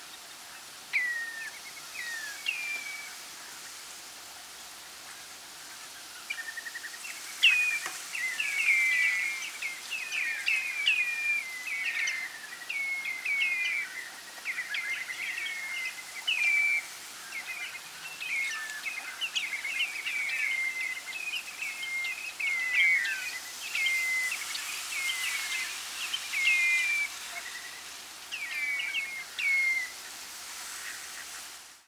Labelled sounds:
Common Redshank (Tringa totanus)
- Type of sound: call
- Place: Nordfriesland (near Reußenköge), Schleswig-Holstein, Germany
- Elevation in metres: 0
- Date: 2018-09-16 21:00